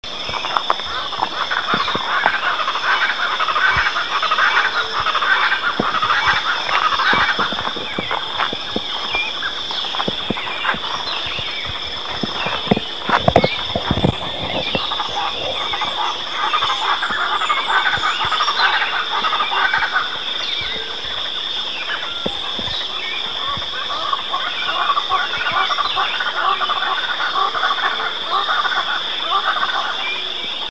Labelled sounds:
Speckled Chachalaca (Ortalis guttata)
- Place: near Alto Dorado, Rio San Francisco drainage, Cajamarca, Peru